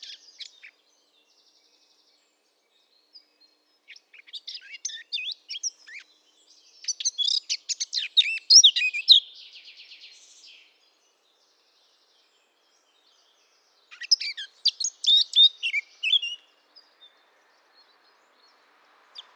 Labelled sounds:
Eurasian Blackcap (Sylvia atricapilla)